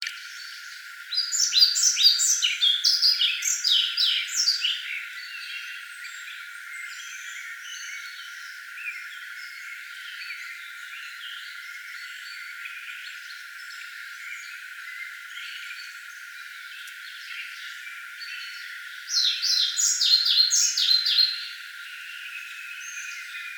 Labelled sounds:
European Pied Flycatcher (Ficedula hypoleuca)
- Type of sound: song
- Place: Cheboksary, gorod Cheboksary, Республика Чувашская - Чувашия, Russian Federation
- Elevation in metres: 190
- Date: 2016-05-21 08:00